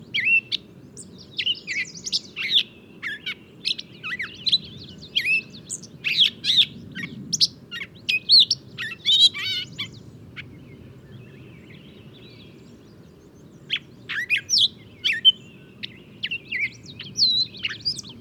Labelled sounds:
Grey Catbird (Dumetella carolinensis)
- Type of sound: song
- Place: Widgeon Creek, British Columbia, Canada
- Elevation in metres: 10
- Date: 2019-06-24 11:00